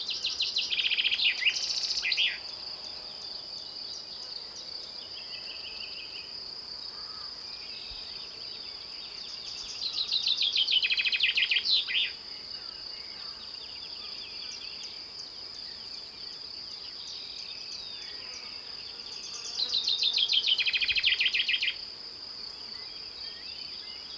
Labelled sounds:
Common Chaffinch (Fringilla coelebs)
- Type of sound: song